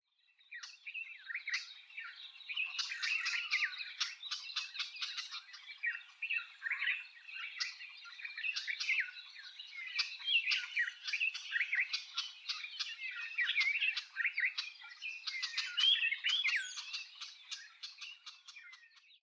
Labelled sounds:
Red-backed Shrike (Lanius collurio)
- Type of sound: alarm call
- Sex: male
- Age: adult
- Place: JB Marks Local Municipality (near Buffelsvallei), Southern DC, North West, South Africa
- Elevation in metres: 1500
- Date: 2022-02-13 05:30
- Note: Calling from top of low bush in dry river bed